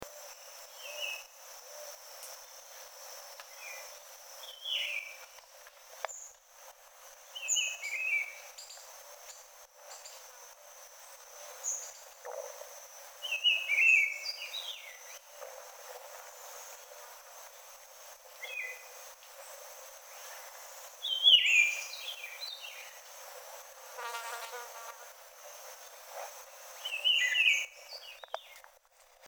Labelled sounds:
Buff-throated Saltator (Saltator maximus)
- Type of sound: song
- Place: Alto Alegre do Pindaré, Maranhao, Brazil
- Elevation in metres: 20
- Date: 2011-07-21 07:30